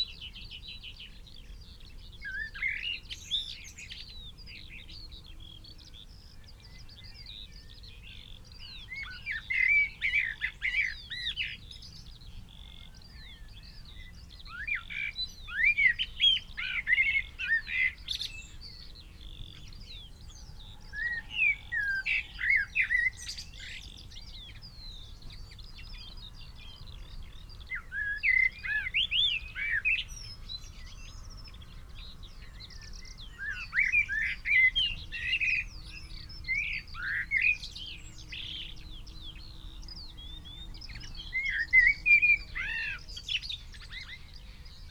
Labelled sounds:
Common Blackbird (Turdus merula)